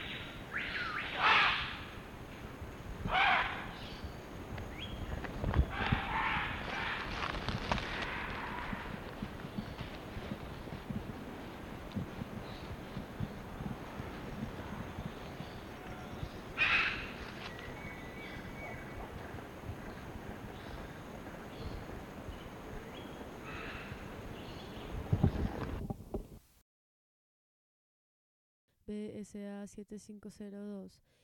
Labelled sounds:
Scarlet Macaw (Ara macao)